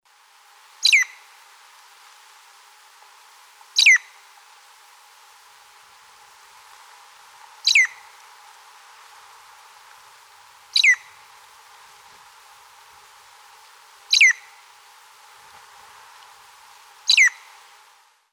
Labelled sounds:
Tawny Antpitta (Grallaria quitensis)
- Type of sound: call
- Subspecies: quitensis
- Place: Cotopaxi: Laguna de Limpiopungo, Ecuador
- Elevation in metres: 3850